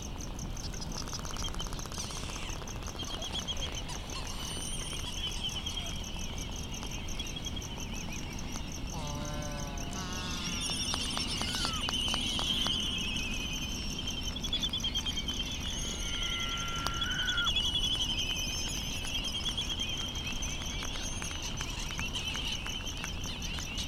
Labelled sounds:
Laysan Albatross (Phoebastria immutabilis)